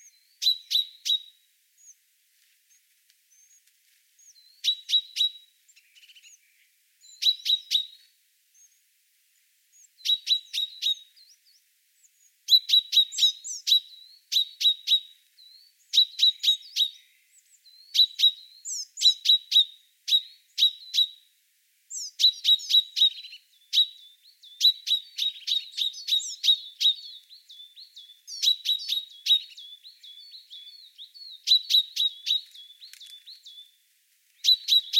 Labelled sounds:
Common Chaffinch (Fringilla coelebs)
- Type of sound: call